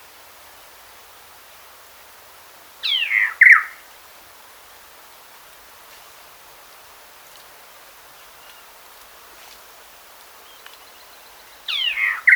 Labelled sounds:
Moustached Wren (Pheugopedius genibarbis)
- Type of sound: call